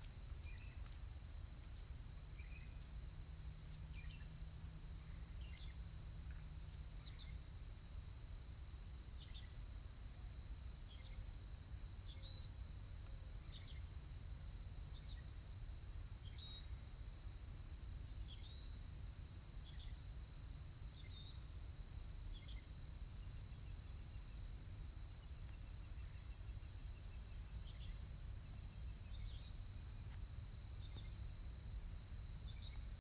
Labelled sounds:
Loggerhead Shrike (Lanius ludovicianus)
- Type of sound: call